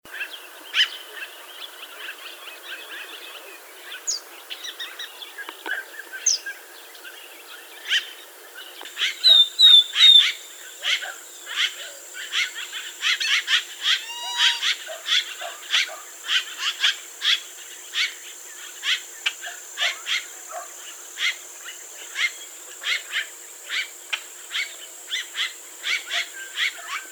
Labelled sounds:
Great-tailed Grackle (Quiscalus mexicanus)
- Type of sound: begging call, call, song
- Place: Patagonia Lake, Santa Cruz County, AZ, United States
- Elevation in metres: 1200
- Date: 1990-07-11
- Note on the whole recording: Natural vocalizations from various birds around the campground at the lake. Songs from males, calls, and begging calls ('check') from juveniles (rising 'reh') all audible